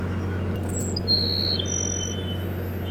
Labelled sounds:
Grassland Sparrow (Ammodramus humeralis)
- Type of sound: song
- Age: adult
- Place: Cidelândia, Reserva da Suzano, Maranhão: BR, Brazil
- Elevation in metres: 320
- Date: 2022-12-03 10:33
- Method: in the hand